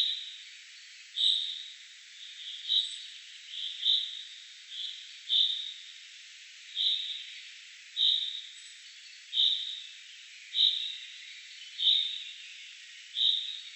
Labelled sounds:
Common Chaffinch (Fringilla coelebs)